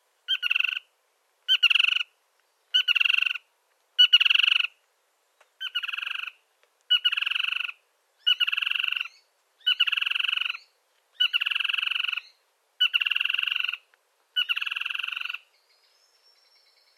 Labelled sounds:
Tschudi's Tapaculo (Scytalopus acutirostris)
- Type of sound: song
- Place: Huánuco: Carpish Tunnel, Peru
- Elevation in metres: 2000
- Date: 2015-06-09 08:00